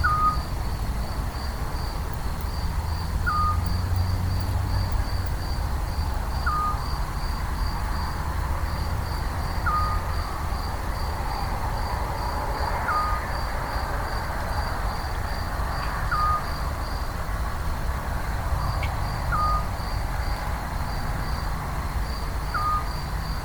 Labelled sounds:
Eurasian Scops Owl (Otus scops)
- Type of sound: song